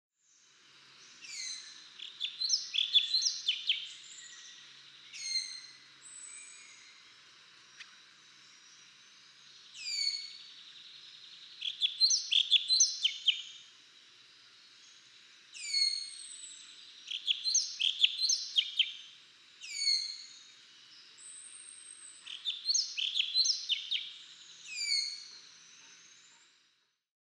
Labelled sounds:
Bronzed Drongo (Dicrurus aeneus)
- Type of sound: song
- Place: Golfcourse area. Fraser's Hill (Bukit Fraser), Pahang, Malaysia
- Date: 2014-05-29 10:00